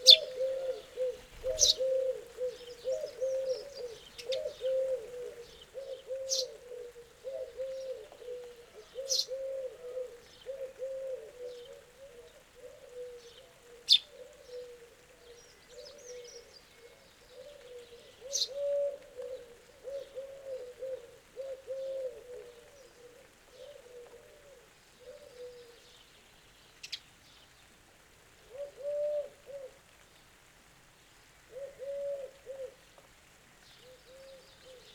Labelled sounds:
Eurasian Tree Sparrow (Passer montanus)